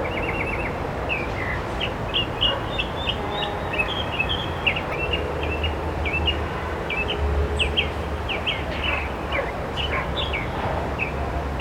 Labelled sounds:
Northern Mockingbird (Mimus polyglottos)
- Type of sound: song